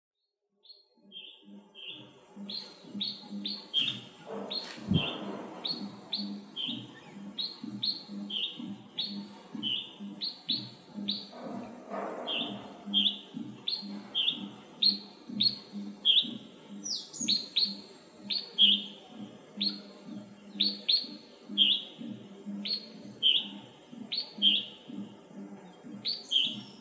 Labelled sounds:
Red-whiskered Bulbul (Pycnonotus jocosus)
- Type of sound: call
- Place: Bengaluru, Bangalore Urban, Karnataka, India
- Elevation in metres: 900
- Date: 2020-03-27 11:00
- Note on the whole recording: The bird is most likely a Pycnonotus jocosus but it would be great if someone more knowledgeable can help identify. Thanks!